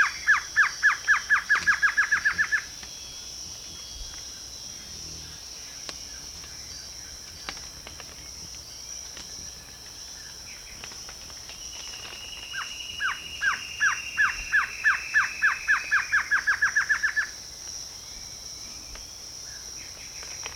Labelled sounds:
Glossy Antshrike (Sakesphorus luctuosus)
- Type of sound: song